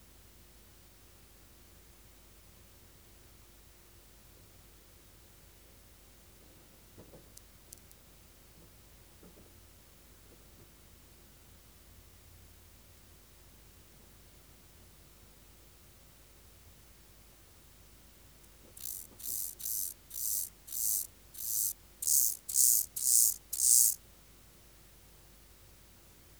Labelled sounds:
Mottled Grasshopper (Myrmeleotettix maculatus)
- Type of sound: calling song